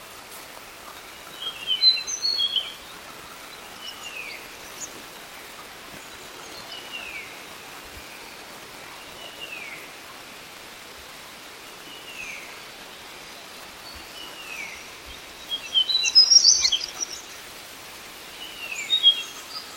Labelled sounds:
Tickell's Blue Flycatcher (Cyornis tickelliae)
- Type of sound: song
- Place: Kandy, Sri Lanka
- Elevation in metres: 600
- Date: 2014-12-11 06:30